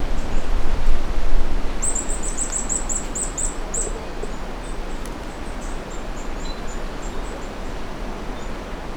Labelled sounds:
Common Sunbird-Asity (Neodrepanis coruscans)
- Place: Antsirabe, Sambava, Antsiranana Province, Madagascar
- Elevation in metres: 1300
- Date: 2020-10-21 12:48